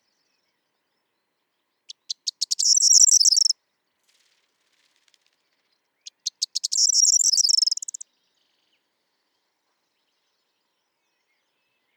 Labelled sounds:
Corn Bunting (Emberiza calandra)
- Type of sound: song
- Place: Rogliano, Haute-Corse, Corse, France
- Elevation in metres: 0
- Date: 2019-04-13 07:00